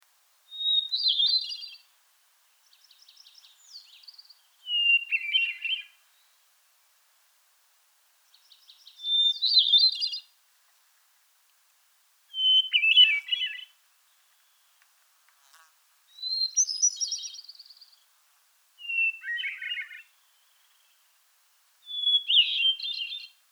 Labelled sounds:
Hermit Thrush (Catharus guttatus)
- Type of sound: song
- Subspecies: auduboni
- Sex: male
- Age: adult
- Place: Clark Peak area, Pinaleño Mountains, Graham County, Arizona, United States
- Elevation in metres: 2700
- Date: 2020-06-10 18:52
- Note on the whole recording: vesper song from 5-8 m up in conifers to about 3:10, then ascended steadily on 6-7 perches to the top of a 25 m conifer catching the last remaining sunlight; interval shortened at 3:17 by four seconds; individual no 2 of two recorded this evening